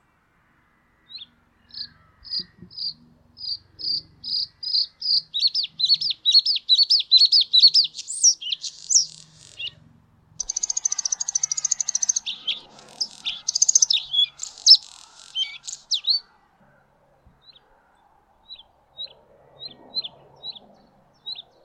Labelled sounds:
Bluethroat (Luscinia svecica)
- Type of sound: song
- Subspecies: cyanecula
- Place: Scherpenheuvel-Zichem, Vlaams-Brabant, Vlaanderen, Belgium
- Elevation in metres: 10
- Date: 2021-04-01 15:00